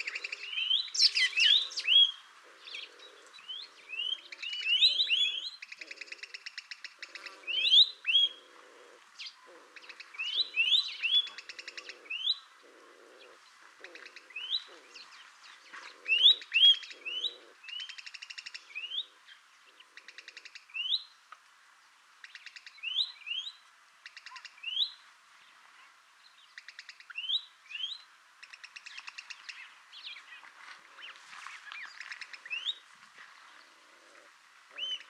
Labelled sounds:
Groundscraper Thrush (Turdus litsitsirupa)
- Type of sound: call